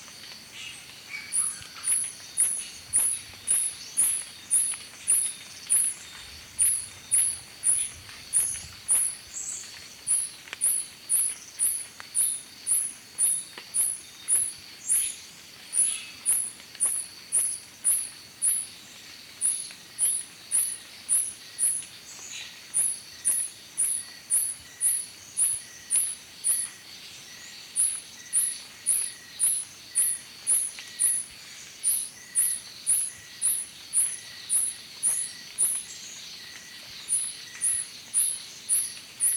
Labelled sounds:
Blue-chinned Sapphire (Chlorestes notata)
- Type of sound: song